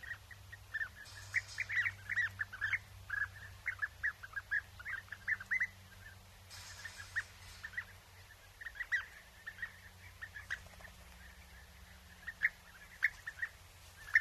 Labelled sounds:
European Bee-eater (Merops apiaster)